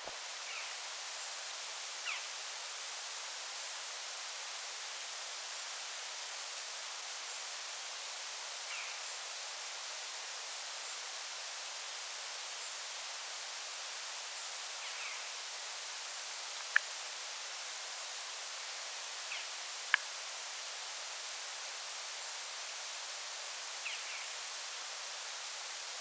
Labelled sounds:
Australian Owlet-nightjar (Aegotheles cristatus)
- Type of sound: call